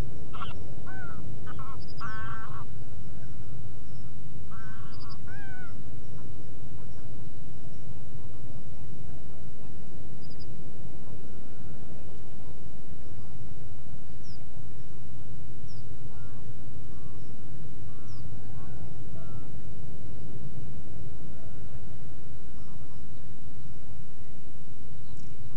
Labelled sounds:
Greylag Goose (Anser anser)
- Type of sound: flight call